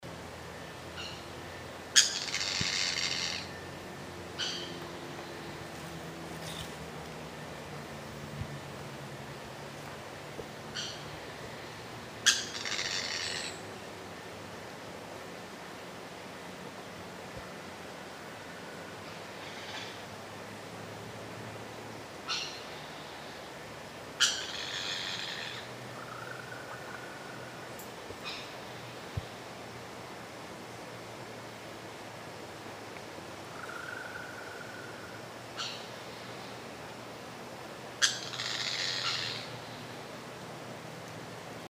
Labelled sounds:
Whitehead's Broadbill (Calyptomena whiteheadi)
- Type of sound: call
- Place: Mount Kinabalu, Sabah, Borneo, Malaysia
- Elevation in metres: 3600
- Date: 2008-07-06